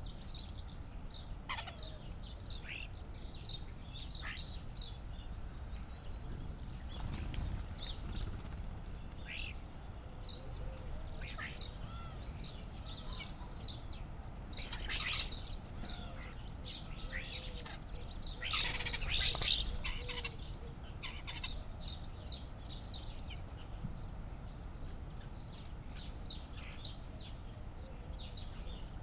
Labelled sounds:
Common Starling (Sturnus vulgaris)
- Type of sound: call